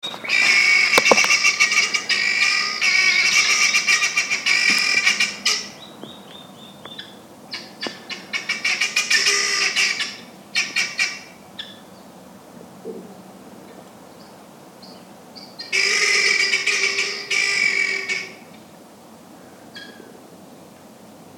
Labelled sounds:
Helmeted Guineafowl (Numida meleagris)
- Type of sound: call
- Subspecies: coronatus
- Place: Benfontijn Gamereserve, Lejweleputswa, Free State, South Africa
- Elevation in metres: 1200
- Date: 2013-01-04